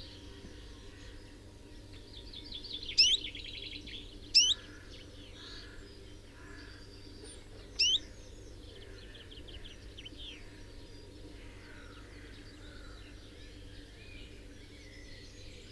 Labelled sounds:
Common Chiffchaff (Phylloscopus collybita)
- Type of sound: call